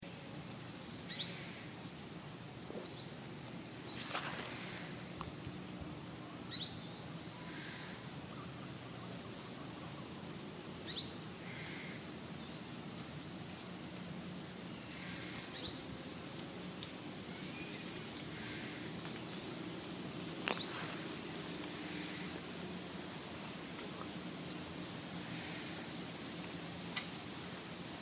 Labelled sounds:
Brown-throated Sunbird (Anthreptes malacensis)
- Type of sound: call
- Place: Island Yoga Retreat Center, Ko Yao Noi Island, Thailand
- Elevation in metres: 10
- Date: 2016-02-11 08:24
- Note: Recorded with iPhone 4s. Signal amplified several dB